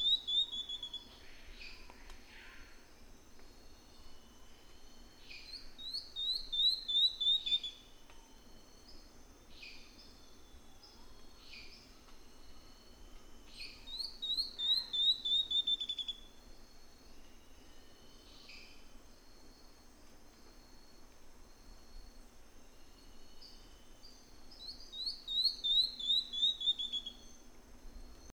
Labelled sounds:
Dusky Leaftosser (Sclerurus obscurior)
- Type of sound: song